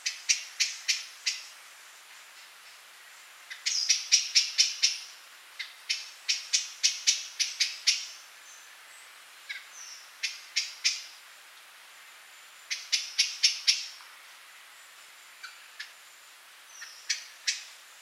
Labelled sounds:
Red-crowned Ant Tanager (Habia rubica)